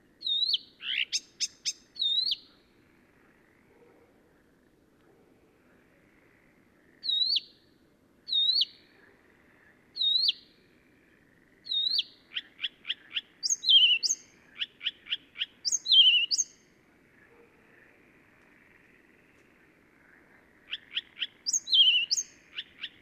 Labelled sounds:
Blyth's Reed Warbler (Acrocephalus dumetorum)
- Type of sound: song